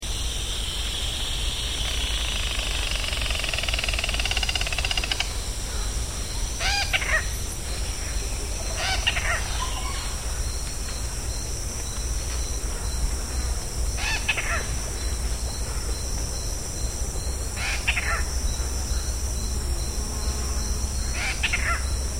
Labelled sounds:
Squirrel Cuckoo (Piaya cayana)
- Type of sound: alarm call
- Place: Hotel El Puente, Villa Tunari, Cochabamba, Bolivia
- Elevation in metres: 350
- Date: 1994-03-19 8:30
- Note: In the low secondary forest north of the hotel. Score for first rattle